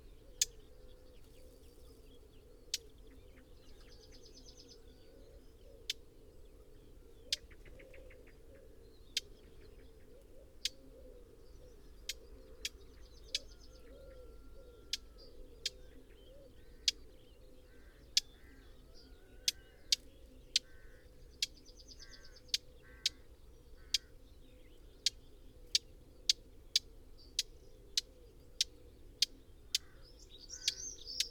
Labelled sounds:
Lesser Whitethroat (Curruca curruca)
- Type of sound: call